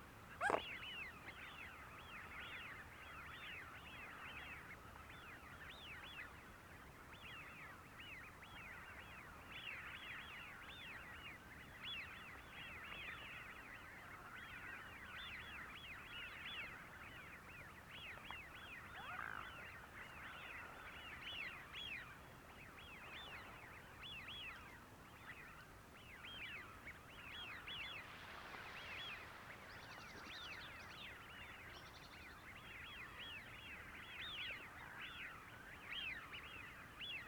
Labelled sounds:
Eurasian Wigeon (Mareca penelope)
- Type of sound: call